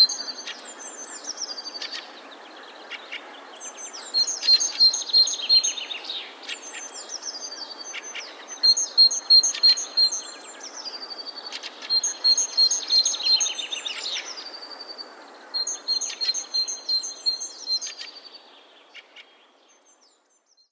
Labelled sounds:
Great Tit (Parus major)
- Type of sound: song